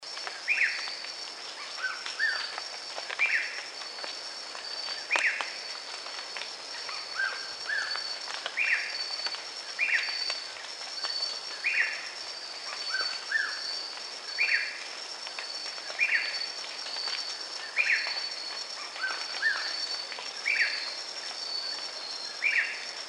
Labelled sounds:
Greyish Mourner (Rhytipterna simplex)
- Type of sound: dawn song
- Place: Estação Ecológica de Murici, Murici, Alagoas, Brazil
- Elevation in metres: 600
- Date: 2017-11-02 4:15
- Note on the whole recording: DCB 740-11A